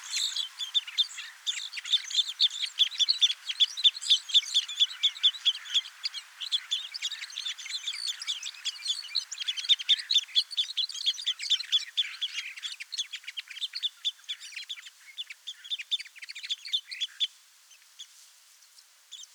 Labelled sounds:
Parrot Crossbill (Loxia pytyopsittacus)